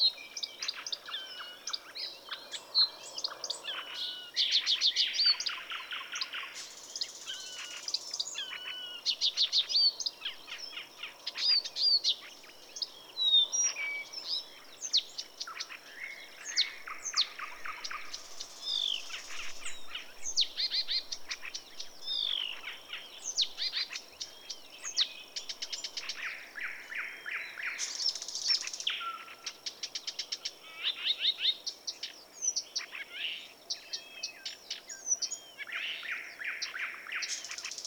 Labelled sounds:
Blyth's Reed Warbler (Acrocephalus dumetorum)